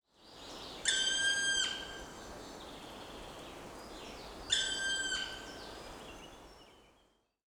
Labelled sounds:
Black Woodpecker (Dryocopus martius)
- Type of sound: call
- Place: Krainya Martynka, Irshavs'kyi district, Zakarpattia Oblast, Ukraine
- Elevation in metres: 600
- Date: 2023-05-01 12:00
- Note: ls14 + stereo clippy em272